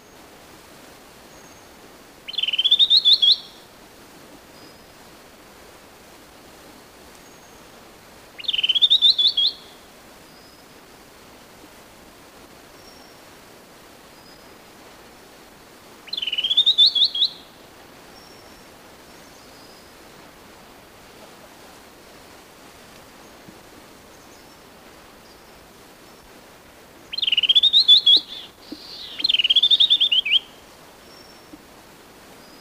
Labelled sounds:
Grey-bellied Wren-Babbler (Spelaeornis reptatus)
- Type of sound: song